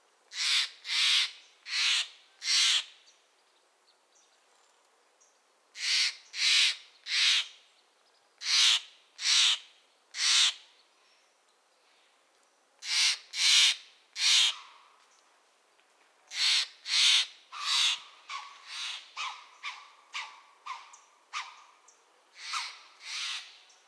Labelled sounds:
Steller's Jay (Cyanocitta stelleri)
- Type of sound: call